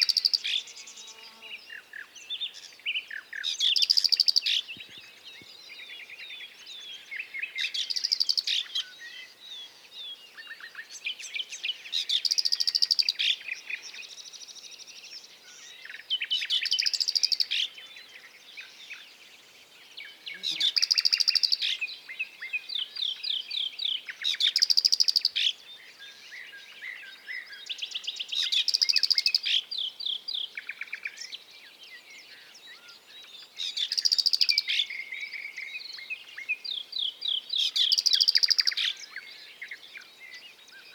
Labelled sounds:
Common Whitethroat (Curruca communis)